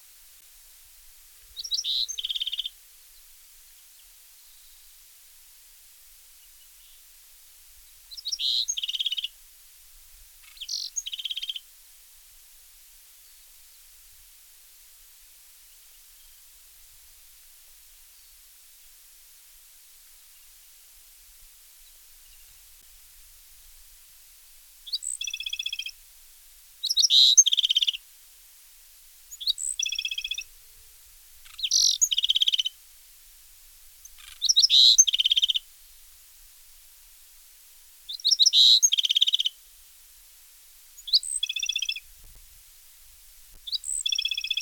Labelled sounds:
Black-throated Sparrow (Amphispiza bilineata)
- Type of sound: song